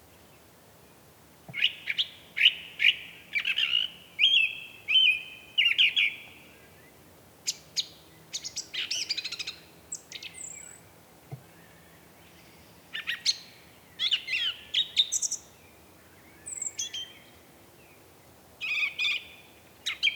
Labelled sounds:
Song Thrush (Turdus philomelos)
- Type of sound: song